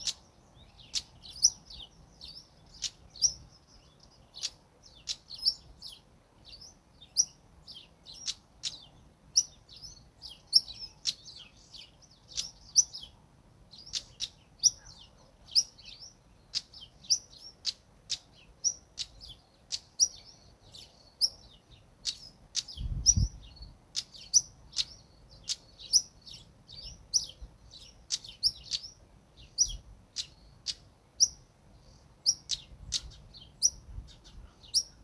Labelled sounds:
European Stonechat (Saxicola rubicola)
- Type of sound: alarm call